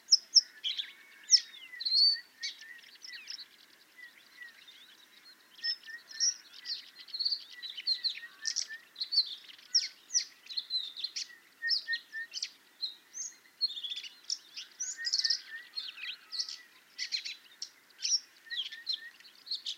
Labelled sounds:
Karoo Scrub Robin (Cercotrichas coryphoeus)
- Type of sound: song